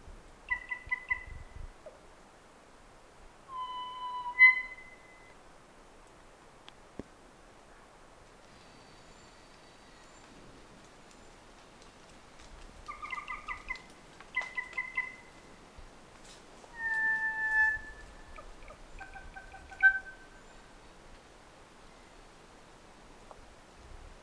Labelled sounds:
North Island Kokako (Callaeas wilsoni)